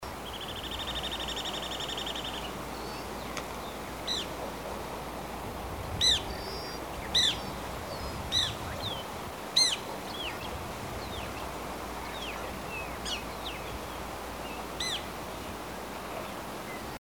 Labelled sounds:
Black-necked Woodpecker (Colaptes atricollis)
- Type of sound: call, song
- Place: Santa Eulalia Rd below San Pedro de Casta, Lima dept., Peru
- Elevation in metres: 1800
- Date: 2007-05-20 11:00
- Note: Response to playback (to recordings made in Maranon valley) from a pair that were originally foraging on rocks on walls of canyon, then responded to single 'kew' calls by flying across valley and sitting in crown of Inga about 8m up. Female seemed to have a 'rougher' voice than male